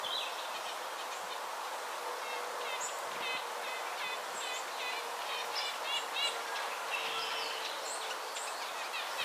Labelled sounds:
Red-breasted Nuthatch (Sitta canadensis)
- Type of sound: call
- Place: Van Patten Woods Forest Preserve, Lake County, Illinois, United States
- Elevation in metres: 200
- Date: 2017-10-16 10:15
- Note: Interaction calls between a pair